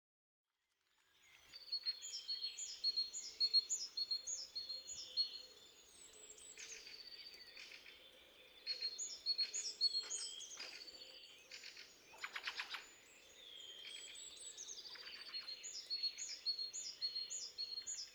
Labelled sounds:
Great Tit (Parus major)
- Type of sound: call
- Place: Helgøya, Ringsaker, Hedmark, Norway
- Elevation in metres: 280
- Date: 2016-05-01 05:23